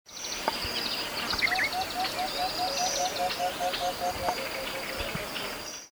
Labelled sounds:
Red-fronted Barbet (Tricholaema diademata)
- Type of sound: song
- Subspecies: massaica
- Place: Gembe Hills, Kenya
- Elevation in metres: 1400
- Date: 2017-11-28 10:00